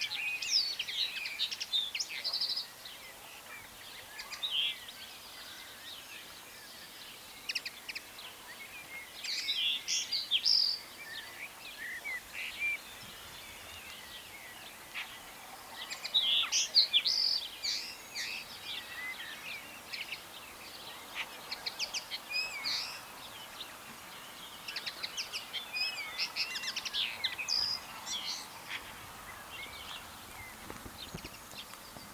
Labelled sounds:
Common Linnet (Linaria cannabina)